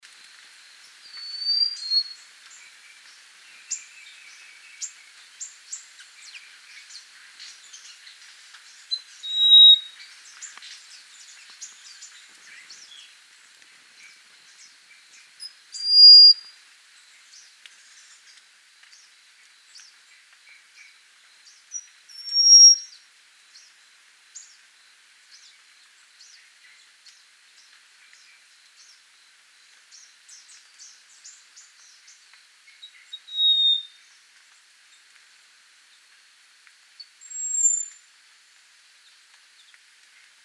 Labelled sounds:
Rufous-headed Tailorbird (Phyllergates heterolaemus)
- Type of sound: song
- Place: New Bataan, Compostela Valley, Davao Region, Philippines
- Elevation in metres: 1100
- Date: 2020-02-11 07:31